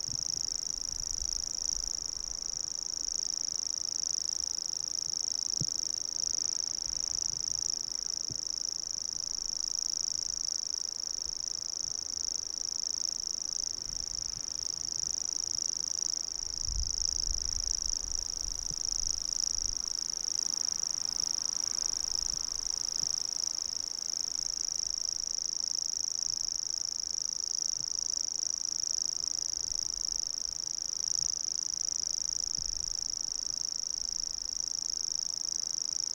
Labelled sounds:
Common Grasshopper Warbler (Locustella naevia)
- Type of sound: song